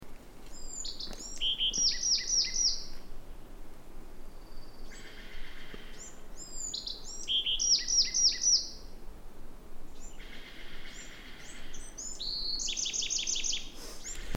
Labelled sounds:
Bewick's Wren (Thryomanes bewickii)